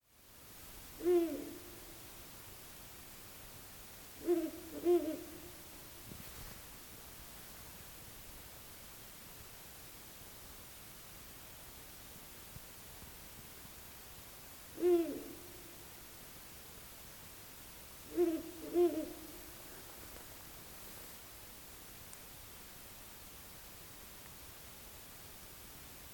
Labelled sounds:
Ural Owl (Strix uralensis)
- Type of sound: song
- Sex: male
- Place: Takkulankulma, Nousiainen, Southwest Finland, Finland
- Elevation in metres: 80
- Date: 2021-05-16 23:25